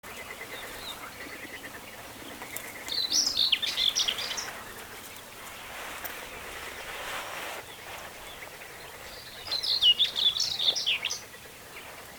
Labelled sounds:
Common Whitethroat (Curruca communis)
- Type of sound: song
- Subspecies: volgensis
- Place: Dombarovsky District, Orenburgskaya oblast, Russian Federation
- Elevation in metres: 280
- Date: 2014-05-18 06:30